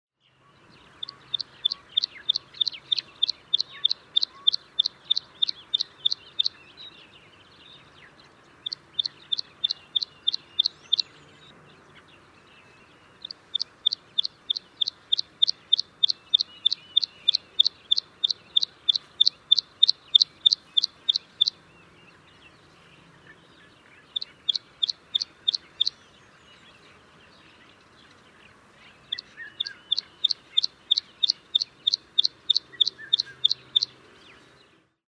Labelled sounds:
Neddicky (Cisticola fulvicapilla)
- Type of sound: song
- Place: Polokwane Game Reserve, Polokwane, Limpopo, South Africa
- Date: 2013-02-04 08:00